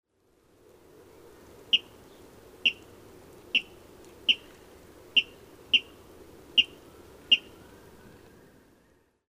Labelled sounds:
Water Rail (Rallus aquaticus)
- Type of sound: call
- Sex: male
- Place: Charbielin, Wielkopolskie Voivodeship, Poland
- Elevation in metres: 90
- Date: 2015-04-12 19:30
- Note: habitat: reed bed on wet meadows behaviour: bird calling from reeds